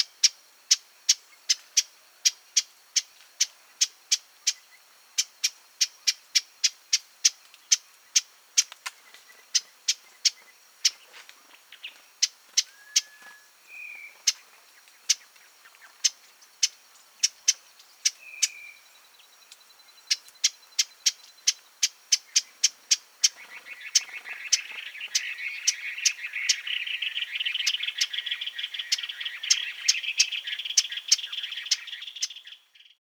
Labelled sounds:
Dalat Bush Warbler (Locustella idonea)
- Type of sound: call